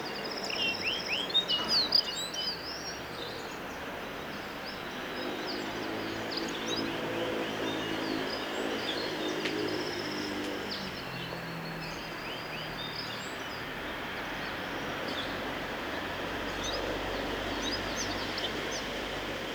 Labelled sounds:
Atlantic Canary (Serinus canaria)
- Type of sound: song